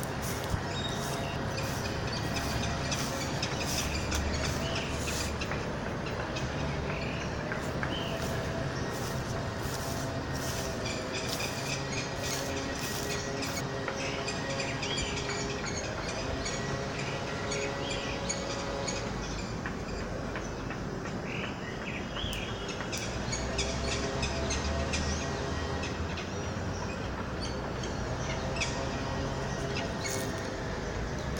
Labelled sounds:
Peregrine Falcon (Falco peregrinus)
- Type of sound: song